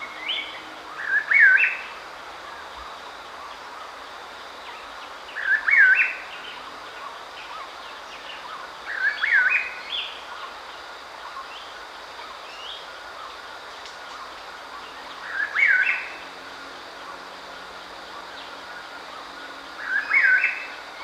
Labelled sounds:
Silver-eared Laughingthrush (Trochalopteron melanostigma)
- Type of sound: song